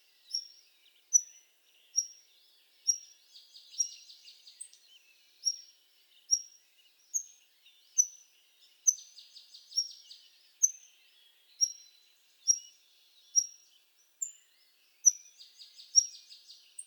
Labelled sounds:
Blue-throated Mountaingem (Lampornis clemenciae)
- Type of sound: song
- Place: Lomas de Bezares Miguel Hidalgo Mexico city, Mexico
- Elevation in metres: 2500
- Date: 2023-06-14 05:25